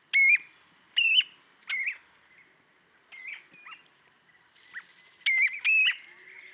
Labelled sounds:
Common Ringed Plover (Charadrius hiaticula)
- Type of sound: flight call
- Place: Dragey-Ronthon, Manche, Normandy, France
- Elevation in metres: 10
- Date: 2019-08-24 22:00